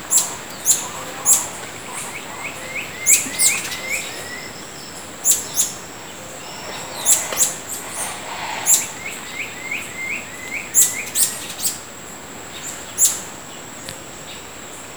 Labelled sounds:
Red-billed Scythebill (Campylorhamphus trochilirostris)
- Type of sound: song
- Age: adult
- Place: Pueblo Nuevo, Km 42, San Andres de Tumaco, Nariño, Colombia
- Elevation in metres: 20
- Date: 2019-08-15 09:30
- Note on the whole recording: Bird calling from the side of the road in a Cecropia-dominated forest patch